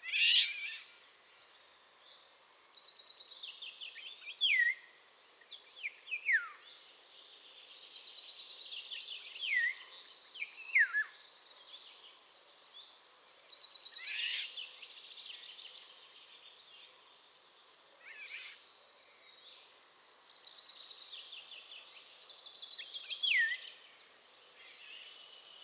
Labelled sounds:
Eurasian Golden Oriole (Oriolus oriolus)